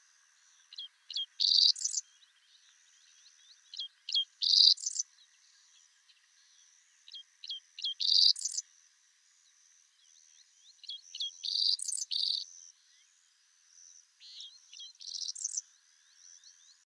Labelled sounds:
Dickcissel (Spiza americana)
- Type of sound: song